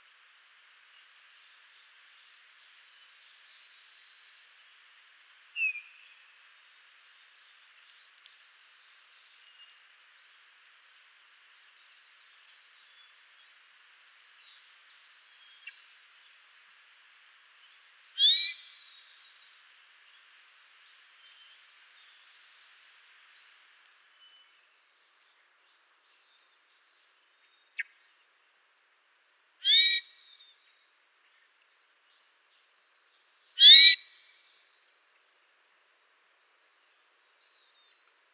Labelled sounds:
Hermit Thrush (Catharus guttatus)
- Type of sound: call